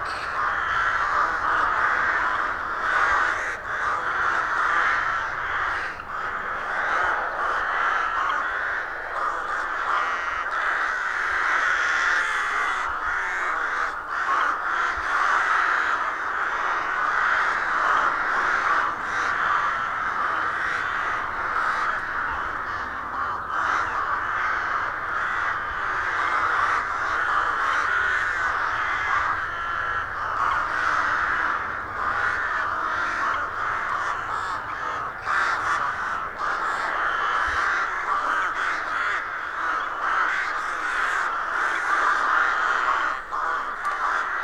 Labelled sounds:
Rook (Corvus frugilegus)
- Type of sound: call